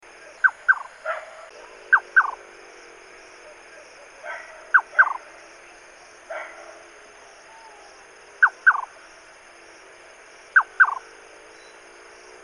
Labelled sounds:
Philippine Nightjar (Caprimulgus manillensis)
- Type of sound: song
- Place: Rajah Sikatuna NP, Bohol, Philippines
- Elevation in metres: 380
- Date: 2001-02-05 20:05